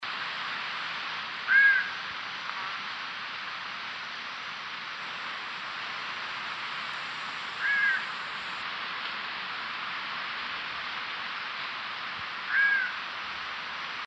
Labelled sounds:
White-necked Thrush (Turdus albicollis)
- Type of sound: call
- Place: Serra do Ouro, Estação Ecológica de Murici, Murici, Alagoas, Brazil
- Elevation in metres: 480
- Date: 2002-10-08 13:30
- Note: DCB 426-5